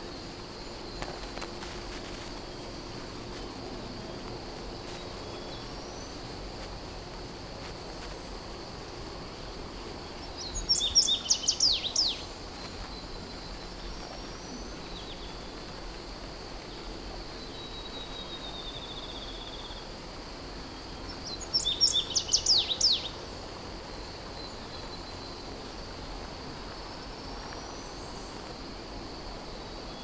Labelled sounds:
Indigo Bunting (Passerina cyanea)
- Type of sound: song